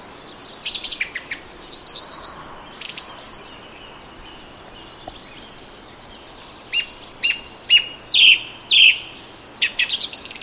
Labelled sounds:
Song Thrush (Turdus philomelos)
- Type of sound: song